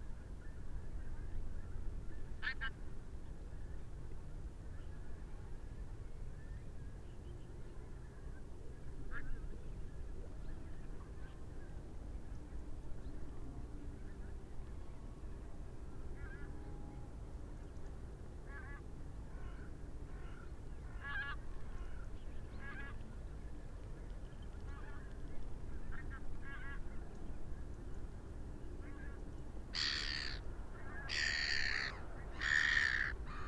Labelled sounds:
Greylag Goose (Anser anser)